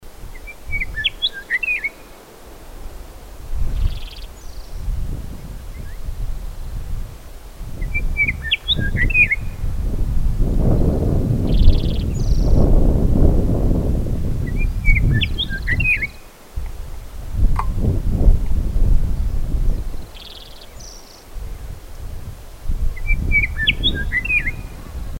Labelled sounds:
Scott's Oriole (Icterus parisorum)
- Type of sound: song
- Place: Thicket Spring, Slate Creek Divide, Maricopa County, Arizona, United States
- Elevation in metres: 1600
- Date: 2014-06-07 11:53